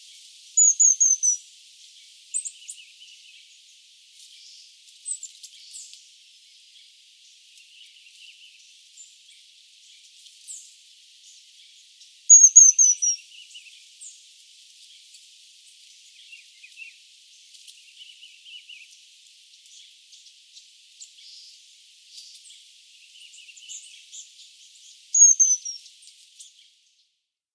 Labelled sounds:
Pin-tailed Manakin (Ilicura militaris)
- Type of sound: song
- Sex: female
- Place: Serra dos Órgãos National Park - RJ, Brazil
- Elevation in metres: 1400
- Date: 2015-09-15 14:00